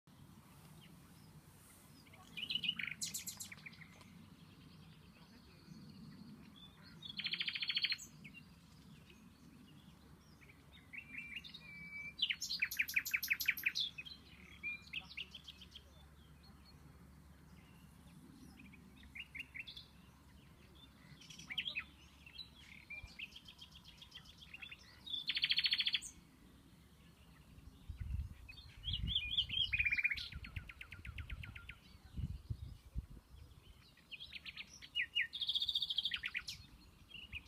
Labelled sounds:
Common Nightingale (Luscinia megarhynchos)
- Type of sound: song
- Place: Taizé, Saône-et-Loire, Bourgogne Franche-Comté, France
- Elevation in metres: 240
- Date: 2017-05-07 16:48
- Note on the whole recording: Two nightingales in adjacent trees I am uploading several tracks all taken in the week 7-14 May 2017. I assume the bird(s) featured are the same individuals defending their territory. There were other nightingales in other trees in the same location. I recorded this on an iPad and subsequently extracted the sound using free software. I did not change the recording in any way. The bird was in trees on the edge of an escarpment, as far as I could tell in the middle of the canopy, although I did not see it. I was about 4m away